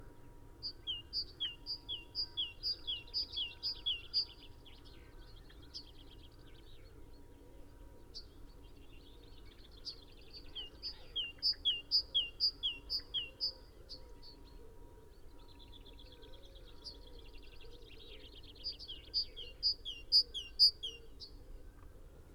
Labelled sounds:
Great Tit (Parus major)
- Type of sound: song
- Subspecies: newtoni
- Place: Ryedale District (near Helperthorpe), North Yorkshire, England, United Kingdom
- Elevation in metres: 80
- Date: 2022-04-25 05:45